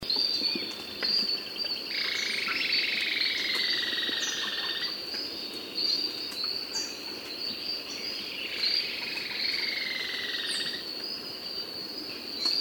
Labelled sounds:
Rufous-breasted Leaftosser (Sclerurus scansor)
- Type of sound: song
- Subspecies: scansor
- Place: Intervales State Park. Residential area, Brazil
- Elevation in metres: 850
- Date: 2003-10-07 18:04
- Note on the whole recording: montane secondary growth